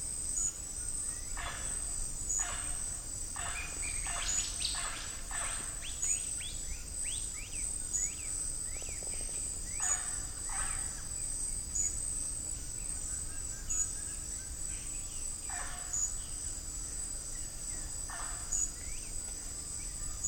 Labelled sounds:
Cinereous Antshrike (Thamnomanes caesius)